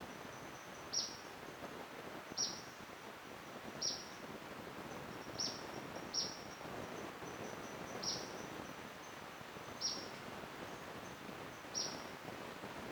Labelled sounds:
Ornate Flycatcher (Myiotriccus ornatus)
- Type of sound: call
- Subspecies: stellatus
- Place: Reserva Natural río Ñambí, Vereda el Barro, Altaquer, Barbacoas, Nariño., Colombia
- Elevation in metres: 1350
- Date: 2014-01-26 12:59